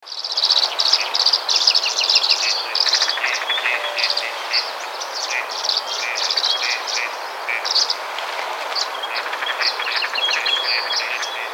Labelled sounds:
Tree Swallow (Tachycineta bicolor)
- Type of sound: song
- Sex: male
- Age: adult
- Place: Whitaker Ponds Nature Park, Portland, Multnomah County, Oregon, United States
- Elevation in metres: 0
- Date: 2019-04-21 15:30